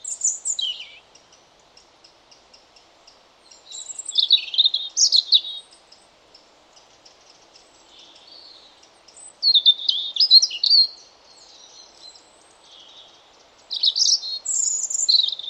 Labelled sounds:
European Robin (Erithacus rubecula)
- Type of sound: song